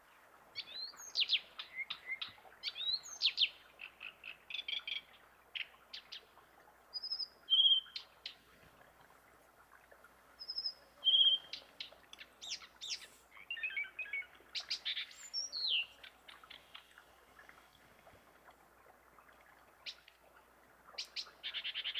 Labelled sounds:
Blyth's Reed Warbler (Acrocephalus dumetorum)
- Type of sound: song